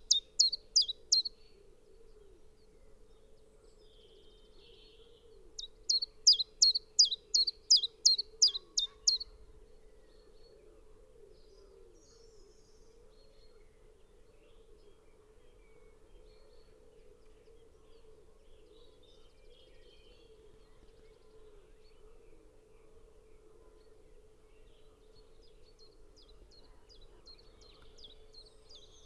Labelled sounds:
Common Chiffchaff (Phylloscopus collybita)
- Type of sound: song